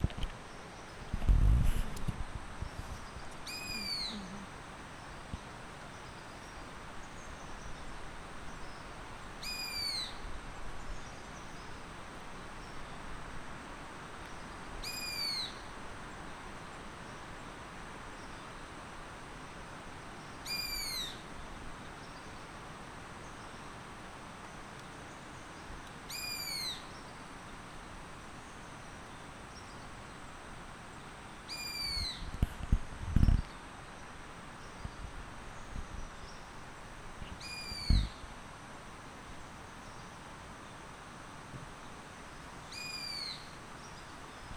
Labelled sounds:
Indian Pitta (Pitta brachyura)
- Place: Dang, Gujarat, India
- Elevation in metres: 500
- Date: 2022-08-14 10:30
- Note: foraging on ground while calling